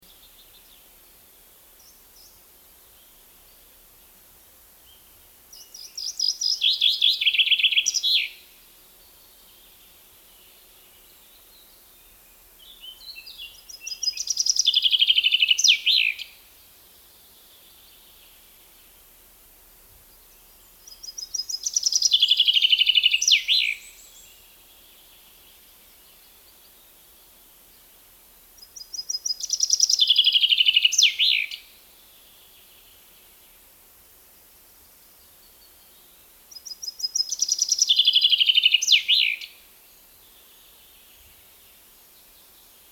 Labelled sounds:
Common Chaffinch (Fringilla coelebs)
- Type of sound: song
- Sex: male
- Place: Noteć Forest (near Chlebowo), Wielkopolskie Voivodeship, Poland
- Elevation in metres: 70
- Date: 2014-06-08 06:30
- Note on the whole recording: habitat: temperate coniferous forest recorded with SM2+